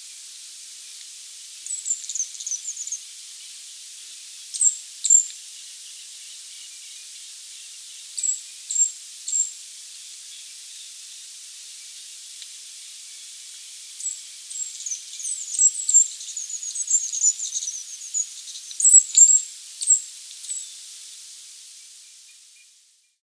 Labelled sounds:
Green-backed Firecrown (Sephanoides sephaniodes)
- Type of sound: song